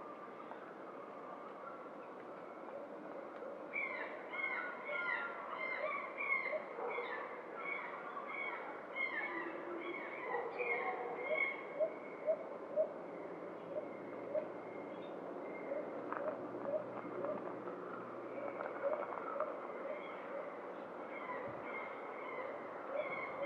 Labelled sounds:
Blue-capped Motmot (Momotus coeruliceps)